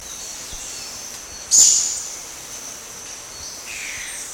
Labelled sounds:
Rufous-throated Antbird (Gymnopithys rufigula)
- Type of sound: call
- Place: Rio Grande area, Bolivar, Venezuela
- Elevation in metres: 100
- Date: 1994-02-13
- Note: ID certainty 100%. (Archiv. tape 7 side A track 37 seq. B)